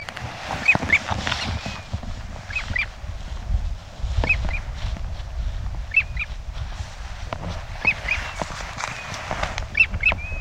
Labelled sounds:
Long-tailed Jaeger (Stercorarius longicaudus)
- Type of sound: call
- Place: Dividal, Troms, Norway
- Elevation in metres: 850
- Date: 2011-06-20 09:00
- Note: H4N Filter400Hz AudacityEQ